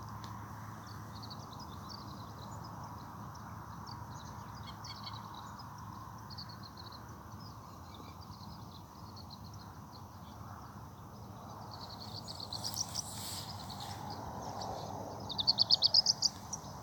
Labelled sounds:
Horsfield's Bush Lark (Mirafra javanica)
- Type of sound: song